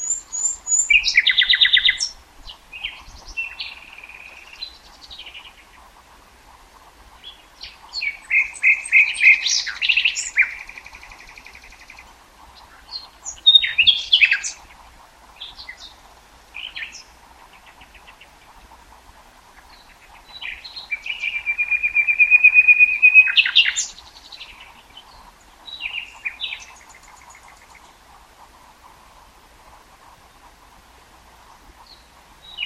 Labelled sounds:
Common Nightingale (Luscinia megarhynchos)
- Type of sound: song